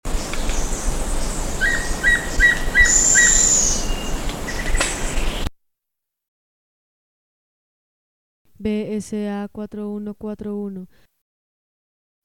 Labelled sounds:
Spotted Barbtail (Premnoplex brunnescens)
- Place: Territorio Kofán, Cuenca alta de los ríos Rumiyaco y Ranchería-Maloca Taita Querubín, Colombia
- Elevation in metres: 800
- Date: 1998-01-09